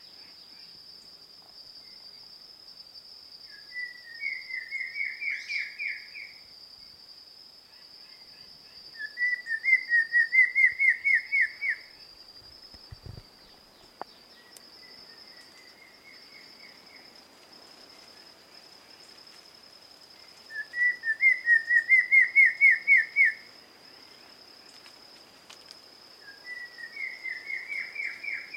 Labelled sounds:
White-browed Antpitta (Hylopezus ochroleucus)
- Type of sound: song